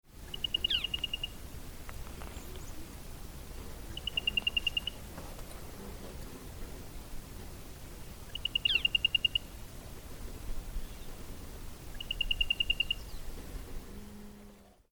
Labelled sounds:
Brubru (Nilaus afer)
- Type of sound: song
- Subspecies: minor
- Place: May Gago area, Somaliland, Somalia
- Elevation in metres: 1300
- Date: 2010-12-11 08:00